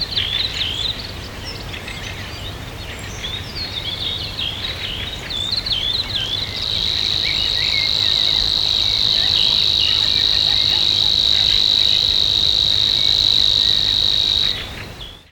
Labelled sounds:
Savi's Warbler (Locustella luscinioides)
- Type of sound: song